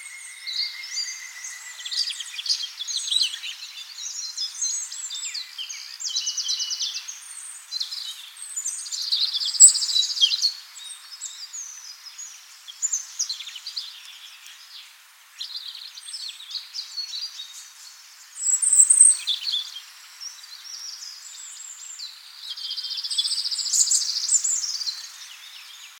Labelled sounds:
Cirl Bunting (Emberiza cirlus)
- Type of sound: song